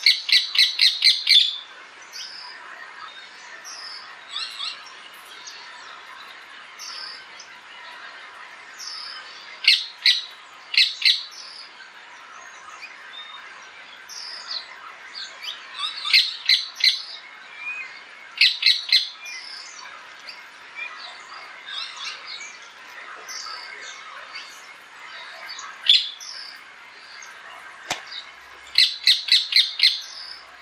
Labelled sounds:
Rufous Hornero (Furnarius rufus)
- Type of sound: alarm call